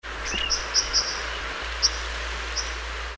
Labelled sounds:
White-throated Dipper (Cinclus cinclus)
- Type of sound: call
- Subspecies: aquaticus
- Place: Buk, koło Dołżycy, Poland
- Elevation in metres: 542
- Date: 2011-04-01 19:00
- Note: very distinctive and audible even when crossing bridges, under which are the nest car with open windows - despite noise of car